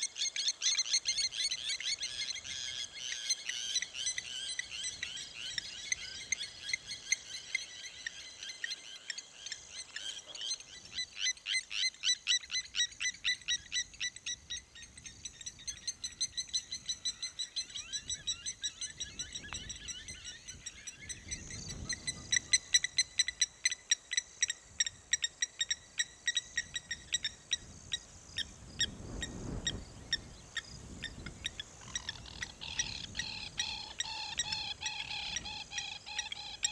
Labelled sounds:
Blacksmith Lapwing (Vanellus armatus)
- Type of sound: alarm call